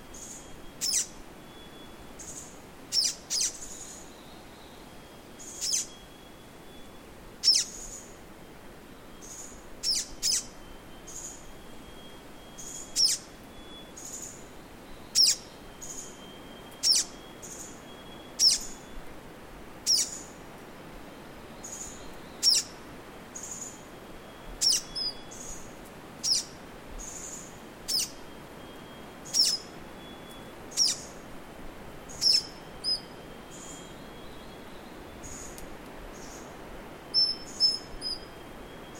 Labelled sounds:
Rufous-tailed Antbird (Drymophila genei)
- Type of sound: call